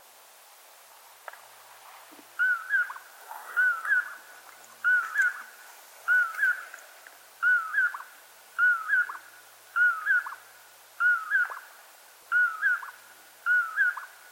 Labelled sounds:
Common Poorwill (Phalaenoptilus nuttallii)
- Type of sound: song
- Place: Twin Lakes Recreation Area (near Davenport), Lincoln County, Washington, United States
- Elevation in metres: 600
- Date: 2018-09-20 06:00